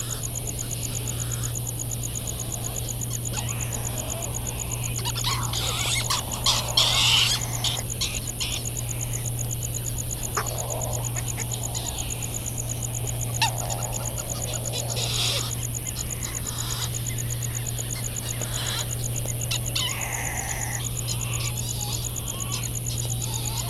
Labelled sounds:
Bonin Petrel (Pterodroma hypoleuca)